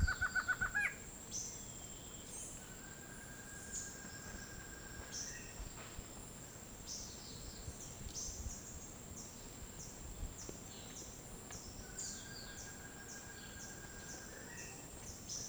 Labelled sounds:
Black-crowned Antshrike (Thamnophilus atrinucha)
- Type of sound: song